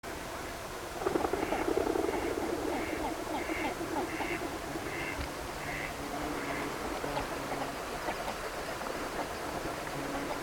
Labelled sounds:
Mallard (Anas platyrhynchos)
- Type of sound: call
- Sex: male
- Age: adult
- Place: Momskiy Natsional'nyy Ulus, Sakha Republic, Russian Federation
- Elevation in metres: 500
- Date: 2021-06-12 12:00